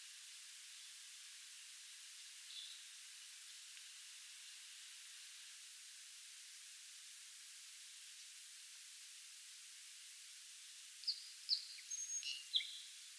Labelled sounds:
Song Sparrow (Melospiza melodia)
- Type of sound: song